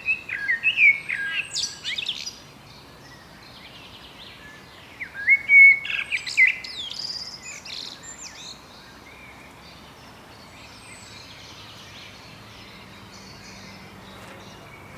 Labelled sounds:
Common Blackbird (Turdus merula)
- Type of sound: song